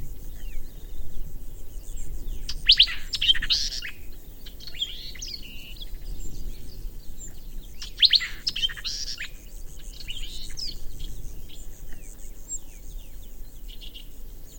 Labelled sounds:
White-eyed Vireo (Vireo griseus)
- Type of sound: song